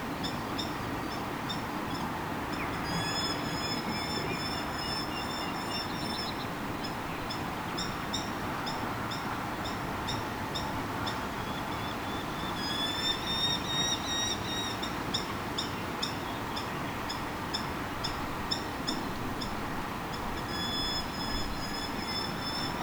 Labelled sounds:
Eurasian Hobby (Falco subbuteo)